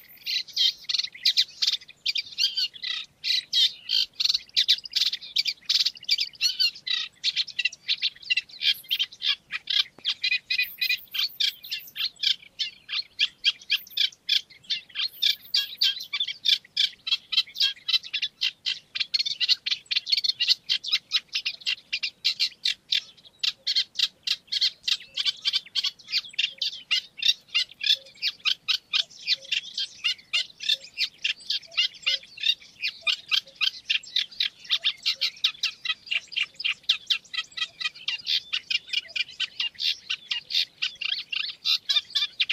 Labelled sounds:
Eurasian Reed Warbler (Acrocephalus scirpaceus)
- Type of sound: song